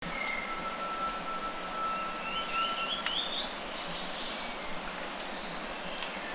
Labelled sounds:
Wedge-billed Woodcreeper (Glyphorynchus spirurus)
- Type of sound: song
- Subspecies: albigularis
- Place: Ramal Seringal Cachoeira, Xapuri, Acre, Brazil
- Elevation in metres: 260
- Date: 2013-06-25 07:30